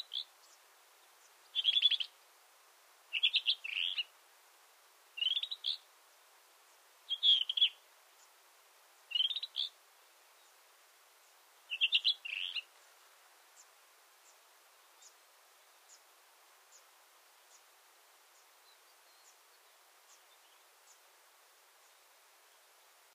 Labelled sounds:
Rufous-tailed Scrub Robin (Cercotrichas galactotes)
- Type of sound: song